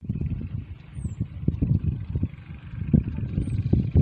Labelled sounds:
Pale Flycatcher (Melaenornis pallidus)
- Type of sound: alarm call
- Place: Mandegee farm, oloitoktok, Kenya
- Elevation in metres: 1500
- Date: 2020-09-29 10:09